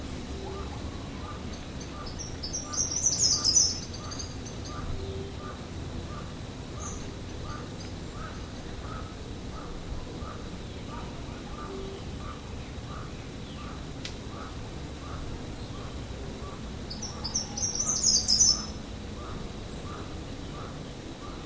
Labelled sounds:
Grey-throated Warbler (Myiothlypis cinereicollis)
- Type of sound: song
- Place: Ocaña, Agua de la Virgen, Cerro de la virgen, Norte de Santander, Colombia
- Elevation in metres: 1600
- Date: 2005-07-29 6:48
- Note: el mismo que XC12645